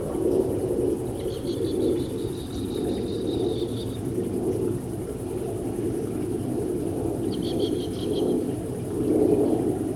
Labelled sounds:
Common Tern (Sterna hirundo)
- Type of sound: alarm call, nocturnal flight call
- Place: Cerisiers (near Thorigny-sur-Marne), Seine-et-Marne, Île-de-France, France
- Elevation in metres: 100
- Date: 2023-09-16 23:30